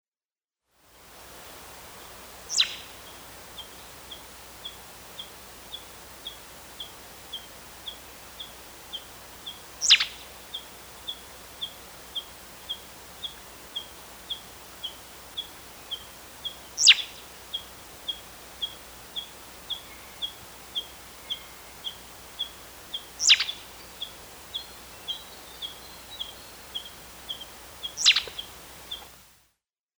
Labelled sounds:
Papuan Grassbird (Cincloramphus macrurus)
- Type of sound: call, duet, song
- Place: Tari Gap, above 'Ambua Lodge', Southern Highlands, Papua New Guinea
- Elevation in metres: 2700
- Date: 1993-10-04 07:30